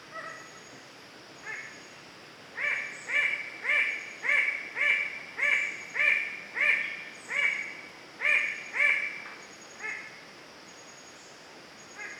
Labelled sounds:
Red Bird-of-paradise (Paradisaea rubra)